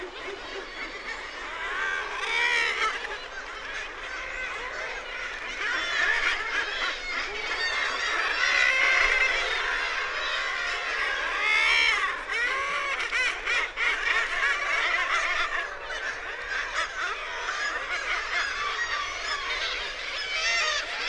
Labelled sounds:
Common Murre (Uria aalge)
- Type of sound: call
- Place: Wicklow, County Wicklow, Ireland
- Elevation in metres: 0
- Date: 2022-05-02 5:30